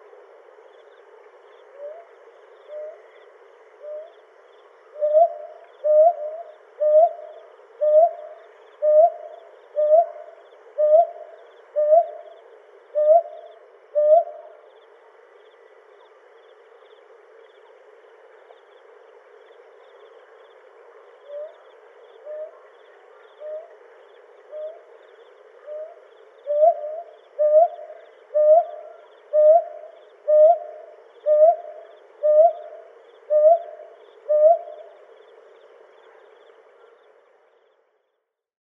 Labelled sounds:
Hume's Hawk-Owl (Ninox obscura)
- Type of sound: song